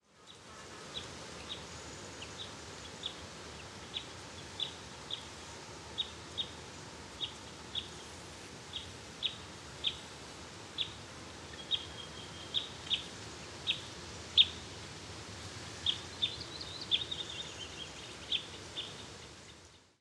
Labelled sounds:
Parrot Crossbill (Loxia pytyopsittacus)
- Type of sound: flight call
- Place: Kåddis, Umeå, Västerbottens län, Sweden
- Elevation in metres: 60
- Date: 2023-07-13 06:30
- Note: SNR 31dB (ISO/ITU). Call type N21